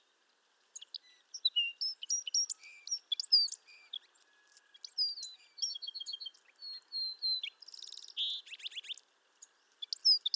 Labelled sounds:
Song Sparrow (Melospiza melodia)
- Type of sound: song